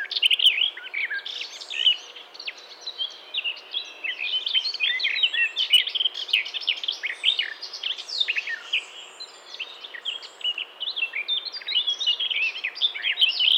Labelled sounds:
Garden Warbler (Sylvia borin)
- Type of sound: song